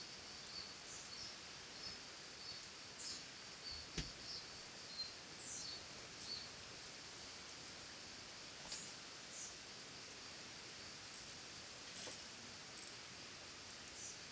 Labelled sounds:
Mediterranean Flycatcher (Muscicapa tyrrhenica)
- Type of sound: call